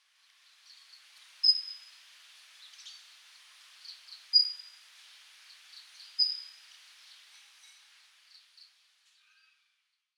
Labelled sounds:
Sakhalin Leaf Warbler (Phylloscopus borealoides)
- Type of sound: call
- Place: Ban Vatnak, Vientiane Prefecture, Laos
- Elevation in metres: 180
- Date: 2023-10-02 13:00
- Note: Three call notes by a migrant in my garden, apparently given as it saw one of my cats